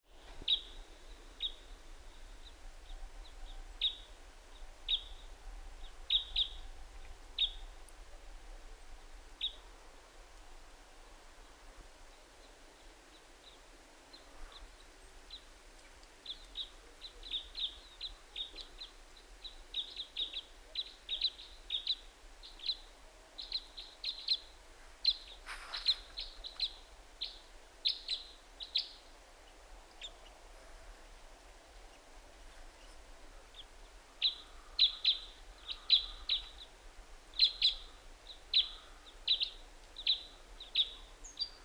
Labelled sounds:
Red Crossbill (Loxia curvirostra)
- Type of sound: flight call
- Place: Gmina Lipowiec Kościelny (near Cegielnia Lewicka), mławski, mazowieckie, Poland
- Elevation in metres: 150
- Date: 2017-01-19 09:00